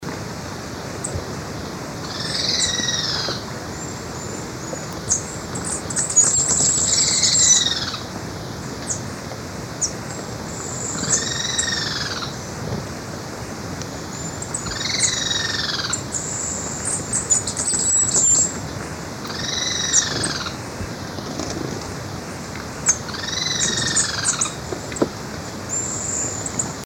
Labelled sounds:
Striped Treehunter (Thripadectes holostictus)
- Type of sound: song
- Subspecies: striatidorsus
- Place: Pichincha: Tandayapa ridge 3 km SSW Tandayapa, Ecuador
- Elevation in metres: 2150
- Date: 1997-12-28 07:30